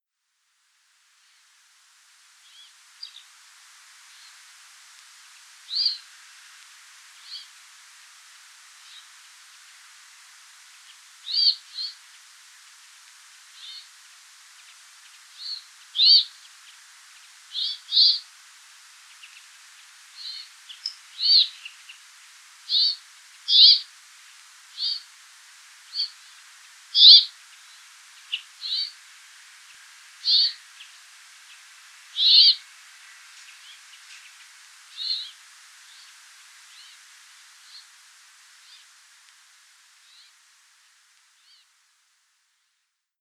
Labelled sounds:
Brambling (Fringilla montifringilla)
- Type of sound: flight call
- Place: Arnhem, Arnhem, Gelderland, Netherlands
- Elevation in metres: 10
- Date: 2017-10-31 06:46